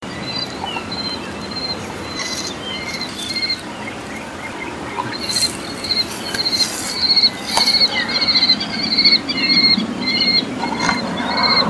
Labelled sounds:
Aplomado Falcon (Falco femoralis)
- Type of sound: song
- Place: Setor Samambaia, mata seca, perto da UFG-Agronomia, Goiânia-Goiás, Brazil
- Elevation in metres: 750
- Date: 2019-09-21 6:03